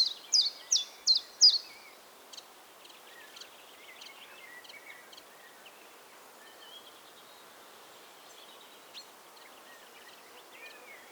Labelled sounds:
Common Chiffchaff (Phylloscopus collybita)
- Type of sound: song